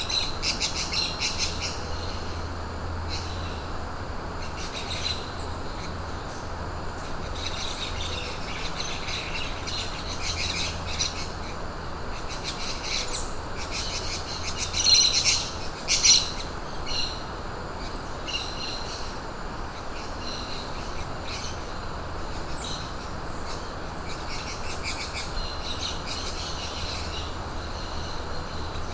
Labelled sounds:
Cobalt-winged Parakeet (Brotogeris cyanoptera)